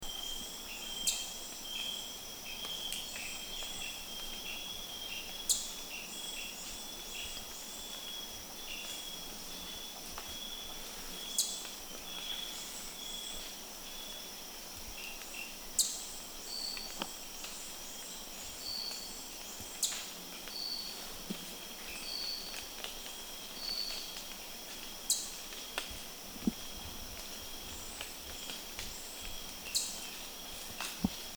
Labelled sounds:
Swallow Tanager (Tersina viridis)
- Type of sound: call
- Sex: male
- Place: Taquara - Belmonte, Bahia, Brazil
- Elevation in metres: 220
- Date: 2012-05-10 07:00
- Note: FNJV 30016 - Casa da Floresta